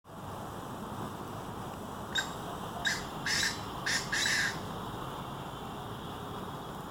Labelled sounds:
Painted Francolin (Francolinus pictus)
- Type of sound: call
- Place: Kolhapur University, Kolhapur, Maharashtra, India
- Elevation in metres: 600
- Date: 2019-09-03 18:30